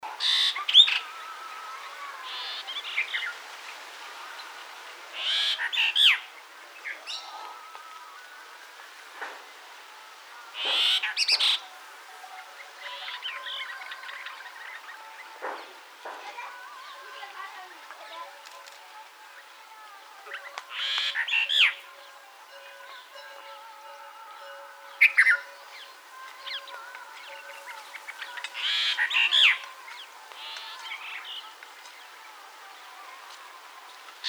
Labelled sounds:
Brahminy Starling (Sturnia pagodarum)
- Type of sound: song
- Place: Mt Abu, Rajasthan, India
- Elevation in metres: 1300
- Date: 2014-01-18 09:44
- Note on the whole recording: Same individual as on XC165865